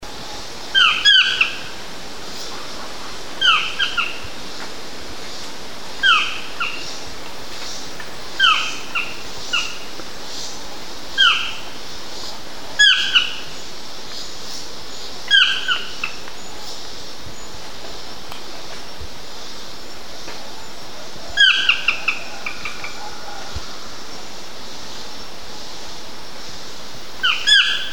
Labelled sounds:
Yellow-throated Toucan (Ramphastos ambiguus)
- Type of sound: song
- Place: Esmeraldas: Cerro Mutile, San Mateo 260 m, Ecuador
- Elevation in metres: 260
- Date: 2019-04-14 08:45